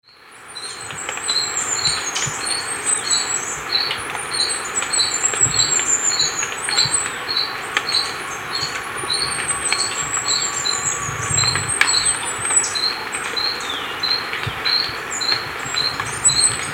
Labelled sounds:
Golden-eyed Flowerpiercer (Diglossa glauca)
- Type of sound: song
- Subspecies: tyrianthina
- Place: Morona-Santiago: Limón-Santa Susana de Chiviaza road, Ecuador
- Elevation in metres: 1450
- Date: 1997-03-15 09:30